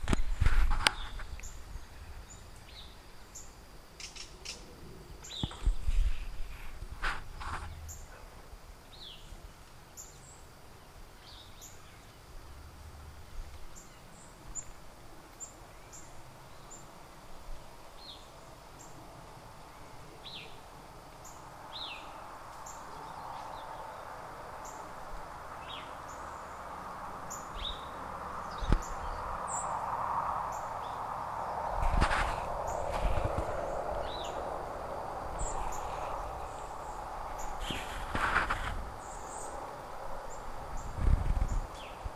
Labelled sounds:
Grey-cheeked Thrush (Catharus minimus)
- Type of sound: call
- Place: Liberty Township (near Howard), Centre County, Pennsylvania, United States
- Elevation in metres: 190
- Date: 2016-09-24 08:00